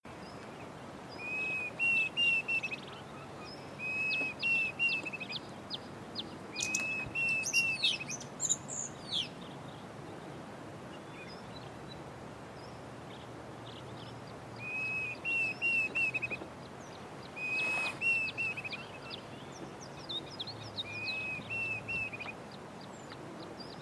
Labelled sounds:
Diederik Cuckoo (Chrysococcyx caprius)
- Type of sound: call
- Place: Grahamstown, Western District, Eastern Cape, South Africa
- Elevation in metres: 550
- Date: 2017-10-01 09:30
- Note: Bird seen calling from some Acacia Karoo trees in a drainage line in semi Karoo type veld in spring. The first one that I have heard this season